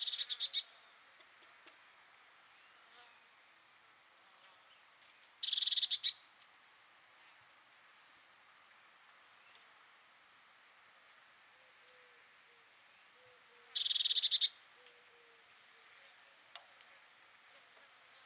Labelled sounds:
Eurasian Blue Tit (Cyanistes caeruleus)